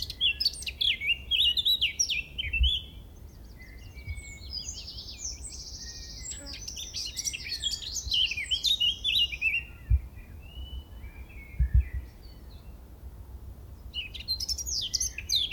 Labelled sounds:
Eurasian Blackcap (Sylvia atricapilla)
- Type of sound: song